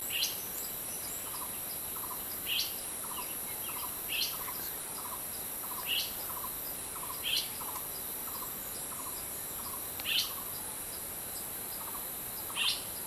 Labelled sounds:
Cachar Bulbul (Iole cacharensis)
- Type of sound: call
- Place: Karimganj, Assam, India
- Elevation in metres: 50
- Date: 2016-04-09 07:30